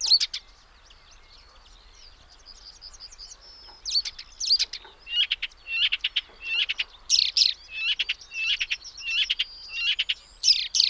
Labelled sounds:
Blyth's Reed Warbler (Acrocephalus dumetorum)
- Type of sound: song